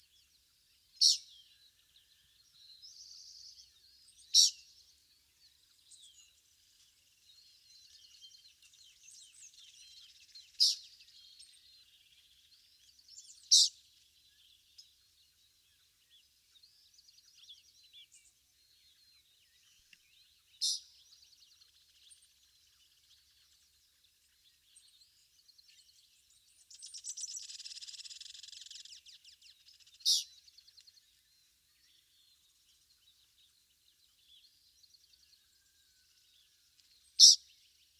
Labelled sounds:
Blue Grosbeak (Passerina caerulea)
- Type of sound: call
- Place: San Pablo Etla, Oaxaca, Mexico
- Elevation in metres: 1700
- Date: 2021-05-25 07:00